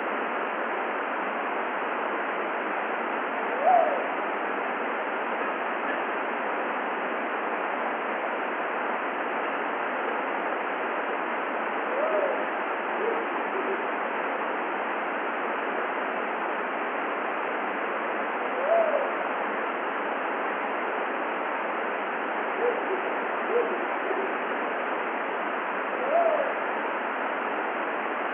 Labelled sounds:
African Wood Owl (Strix woodfordii)
- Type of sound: call